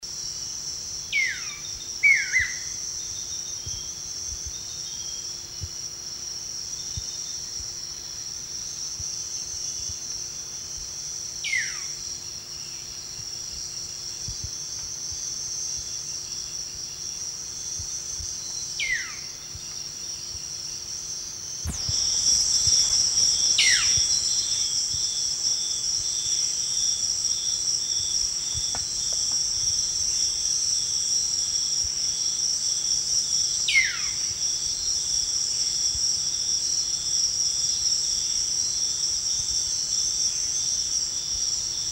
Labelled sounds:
Buff-throated Woodcreeper (Xiphorhynchus guttatus)
- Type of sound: call
- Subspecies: guttatoides
- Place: Napo: 'Gareno (Guaponi) Lodge', Ecuador
- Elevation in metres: 370
- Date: 2009-02-26 18:30